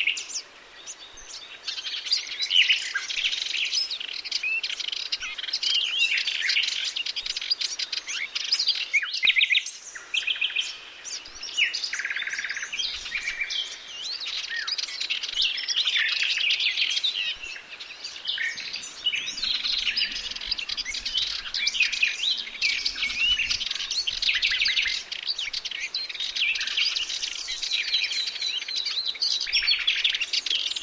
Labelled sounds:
Melodious Warbler (Hippolais polyglotta)
- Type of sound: song